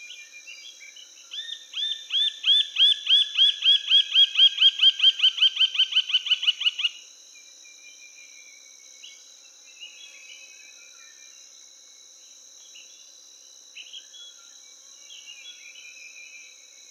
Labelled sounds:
Bay Woodpecker (Blythipicus pyrrhotis)
- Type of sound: song